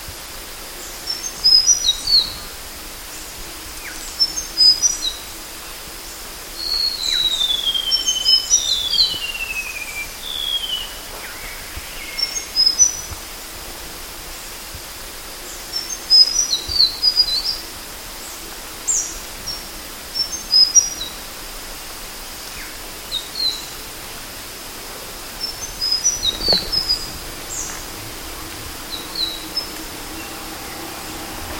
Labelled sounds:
Little Pied Flycatcher (Ficedula westermanni)
- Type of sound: song
- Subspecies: westermanni
- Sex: male
- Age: adult
- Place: Lore Lindu National Park, Sulawesi, Indonesia
- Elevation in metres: 1900
- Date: 2016-07-27 10:30